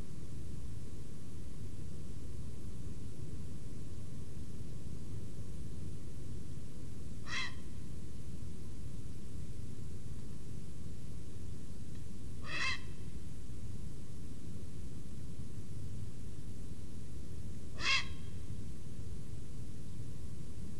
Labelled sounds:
Grey Heron (Ardea cinerea)